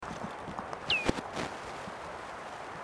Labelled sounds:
Fire-eyed Diucon (Pyrope pyrope)
- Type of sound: call
- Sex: male
- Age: adult
- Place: El Chaltén, Lago Argentino Department, Santa Cruz, Argentina
- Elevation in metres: 420
- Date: 2020-01-06 17:00